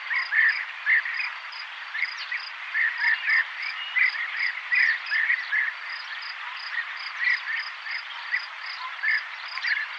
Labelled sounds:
European Bee-eater (Merops apiaster)
- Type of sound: flight call
- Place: Fontenebro, Collado Villalba, Madrid, Spain
- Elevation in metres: 980
- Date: 2009-05-10
- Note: Migrating flock reaching its breeding site